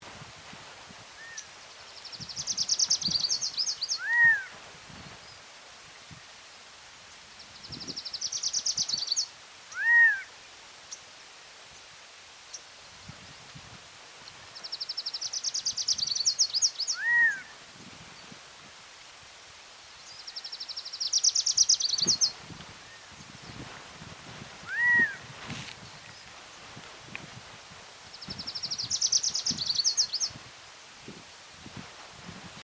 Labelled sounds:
Lucy's Warbler (Leiothlypis luciae)
- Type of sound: song
- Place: Amargosa Valley, Nye County, Nevada, United States
- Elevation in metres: 700
- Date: 2019-04-30 09:30